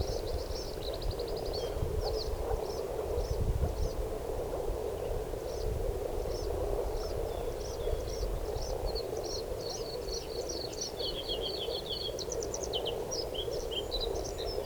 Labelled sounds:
Bluethroat (Luscinia svecica)
- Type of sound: song